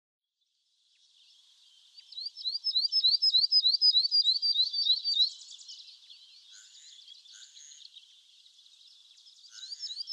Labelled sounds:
Northern Grosbeak-Canary (Crithagra donaldsoni)
- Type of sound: song
- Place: South of Yabello, Ethiopia
- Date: 2015-12-15 8:00